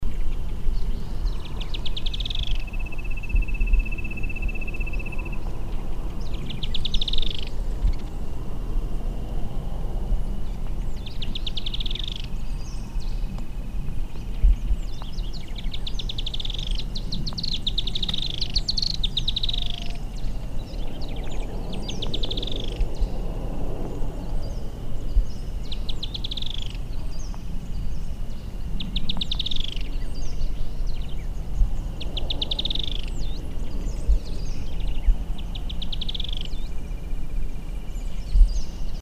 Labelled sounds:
Firewood-gatherer (Anumbius annumbi)
- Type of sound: duet, song
- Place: 17km from São Franciso de Paula, RS, Brazil
- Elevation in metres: 900
- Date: 2008-04-16 08:11